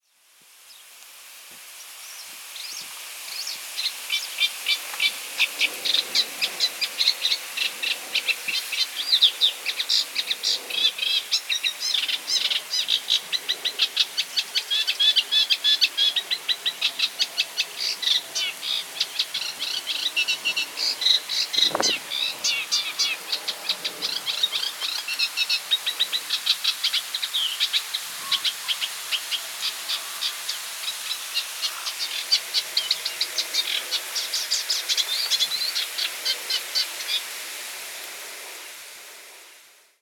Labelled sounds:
African Reed Warbler (Acrocephalus baeticatus)
- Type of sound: song
- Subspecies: ambiguus
- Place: La Janda (near Benalup-Casas Viejas), Cádiz, Andalucía, Spain
- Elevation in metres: 10
- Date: 2019-04-21 14:00